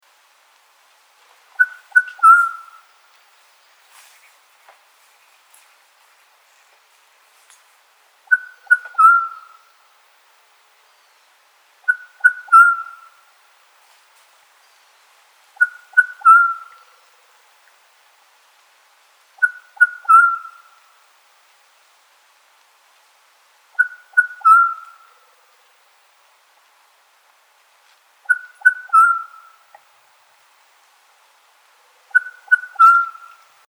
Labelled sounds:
Rufous Vanga (Schetba rufa)
- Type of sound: song
- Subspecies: occidentalis
- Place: Ankarafantsika Nature Reserve, Madagascar
- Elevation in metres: 110
- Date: 2012-10-19